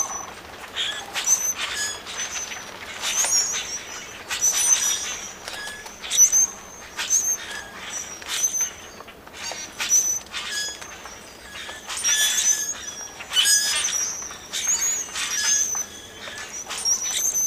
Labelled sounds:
Common Grackle (Quiscalus quiscula)